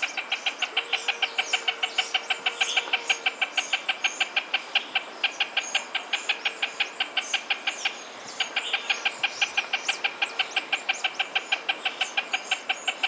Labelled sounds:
Pinto's Spinetail (Synallaxis infuscata)
- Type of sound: aggressive call